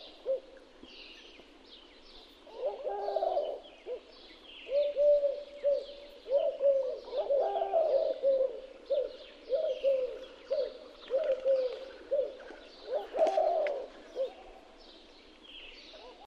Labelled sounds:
Eurasian Collared Dove (Streptopelia decaocto)
- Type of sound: song